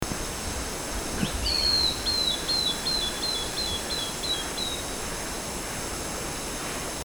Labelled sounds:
Long-tailed Broadbill (Psarisomus dalhousiae)
- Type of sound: song
- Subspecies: psittacinus
- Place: Telecom loop. Fraser's Hill (Bukit Fraser), Pahang, Malaysia
- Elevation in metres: 1300
- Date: 2022-06-02 07:00